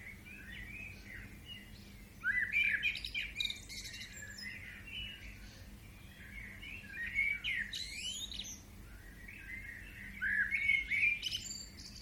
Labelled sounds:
Common Blackbird (Turdus merula)
- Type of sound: song